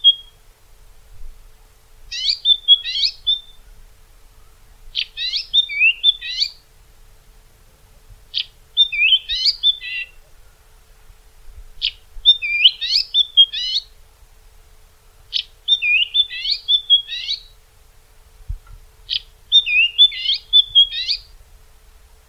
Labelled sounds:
White-browed Scrub Robin (Cercotrichas leucophrys)
- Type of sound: song